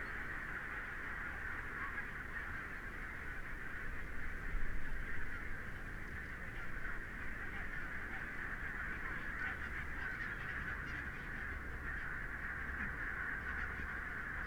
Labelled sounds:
Barnacle Goose (Branta leucopsis)